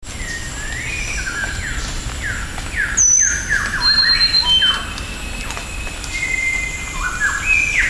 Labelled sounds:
Grey-chested Jungle Flycatcher (Cyornis umbratilis)
- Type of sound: song
- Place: Panti Bird Sanctuary, Johor, Malaysia
- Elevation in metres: 50
- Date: 2010-05-16